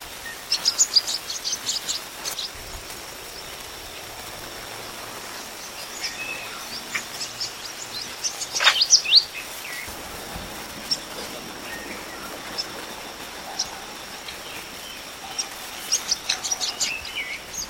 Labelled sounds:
Loten's Sunbird (Cinnyris lotenius)
- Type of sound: song
- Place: Kandy, Sri Lanka
- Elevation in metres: 600
- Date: 2014-12-11 07:00